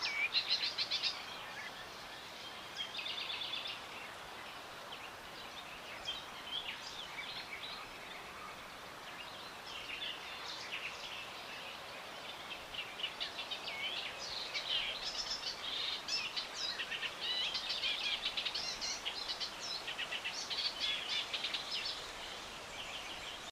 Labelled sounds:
Western Olivaceous Warbler (Iduna opaca)
- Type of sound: song